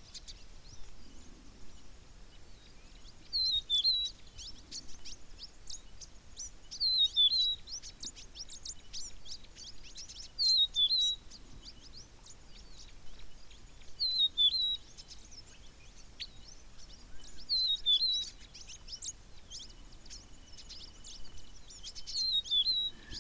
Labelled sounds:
Rufous-naped Lark (Mirafra africana)
- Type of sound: song